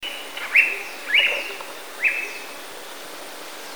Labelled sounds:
Tawny-breasted Honeyeater (Xanthotis flaviventer)
- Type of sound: song
- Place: Waam, Wasur NP, Indonesia
- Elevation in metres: 11
- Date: 2019-08-27 10:12